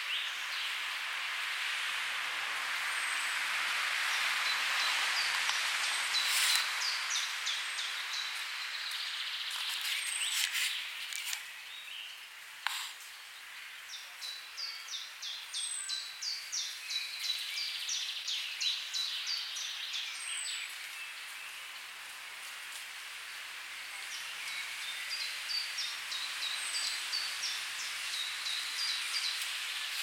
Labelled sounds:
European Robin (Erithacus rubecula)
- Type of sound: call